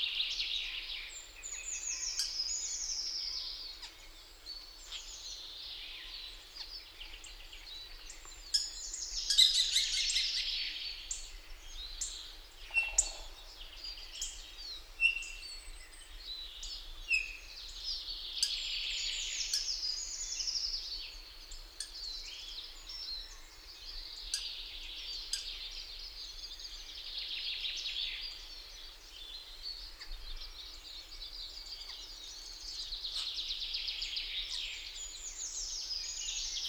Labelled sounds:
Common Starling (Sturnus vulgaris)